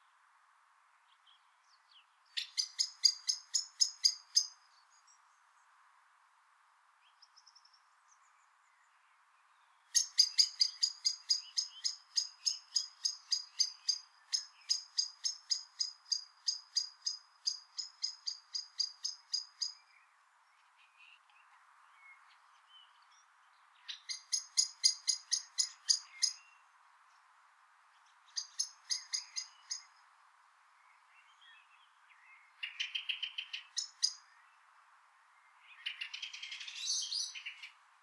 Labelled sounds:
Common Blackbird (Turdus merula)
- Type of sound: alarm call